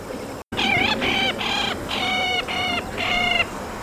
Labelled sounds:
African Jacana (Actophilornis africanus)
- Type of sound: call
- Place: Kilombero river (sailing on the river), near Ifakara bridge, Ulanga, Morogoro Region, Tanzania
- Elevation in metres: 245
- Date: 2019-06-30 08:41